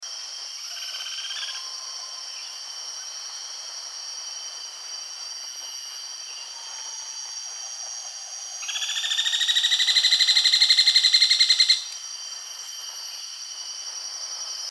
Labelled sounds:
Buff-necked Woodpecker (Meiglyptes tukki)
- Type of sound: call
- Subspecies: tukki
- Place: Way Kambas NP, Lampung, Sumatra, Indonesia
- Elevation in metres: 30
- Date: 2016-07-14 08:30